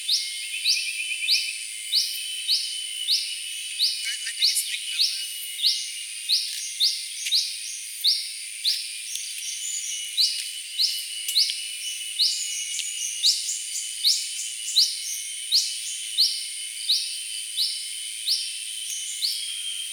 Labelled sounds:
Thick-billed Spiderhunter (Arachnothera crassirostris)
- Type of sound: song
- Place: Kubah National Park, Sarawak, Malaysia
- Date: 2018-07-06 06:40